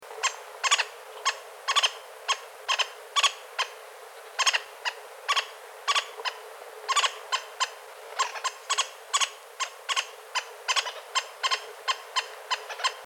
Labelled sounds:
Pale-billed Woodpecker (Campephilus guatemalensis)
- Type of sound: call
- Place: Microondas El Indio, Sinaloa, Mexico
- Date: 1999-11-19